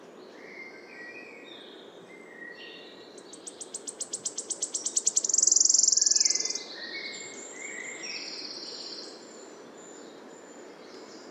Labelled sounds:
Wood Warbler (Phylloscopus sibilatrix)
- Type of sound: song
- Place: Ireland (near Monaghan), Monaghan, County Monaghan, Ireland
- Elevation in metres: 100
- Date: 2021-05-22 9:00